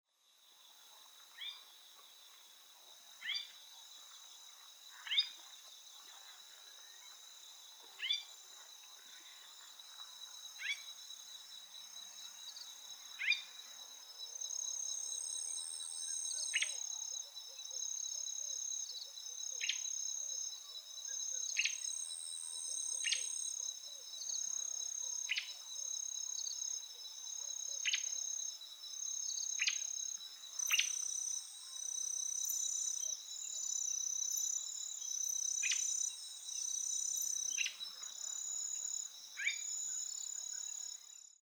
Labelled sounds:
Grey-backed Camaroptera (Camaroptera brevicaudata)
- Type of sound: call, song
- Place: Bigodi Swamp, southeast of Kibale NP, Bunyoro, Uganda
- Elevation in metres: 1200
- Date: 2015-03-05 17:00